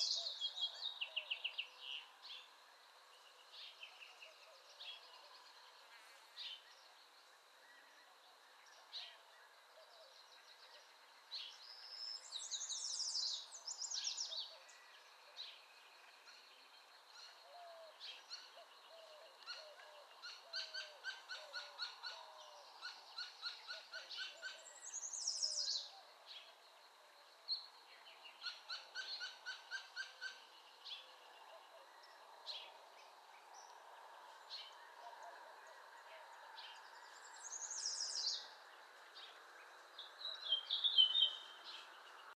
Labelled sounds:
House Finch (Haemorhous mexicanus)
- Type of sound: song